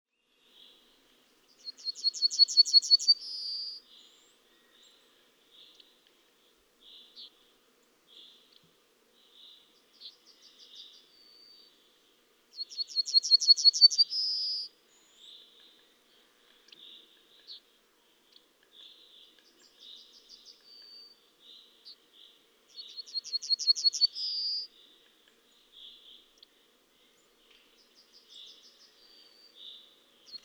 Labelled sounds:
Yellowhammer (Emberiza citrinella)
- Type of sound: song
- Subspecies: citrinella
- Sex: male
- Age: adult
- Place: The Biebrza National Park, Poland
- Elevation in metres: 110
- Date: 2020-04-26 18:00